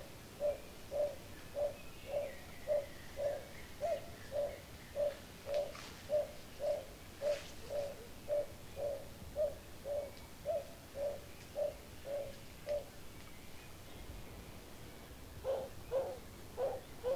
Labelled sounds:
Narina Trogon (Apaloderma narina)